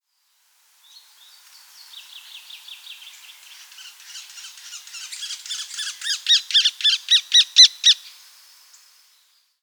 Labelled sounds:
Lesser Spotted Woodpecker (Dryobates minor)
- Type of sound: flight call
- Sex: female, male
- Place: Verdalsora, Verdal, Nord-Trøndelag, Norway
- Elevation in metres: 0
- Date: 2016-04-03 07:00
- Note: A pair flirting